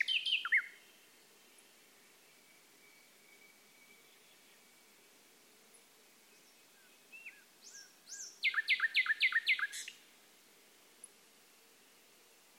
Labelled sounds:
Common Nightingale (Luscinia megarhynchos)
- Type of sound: song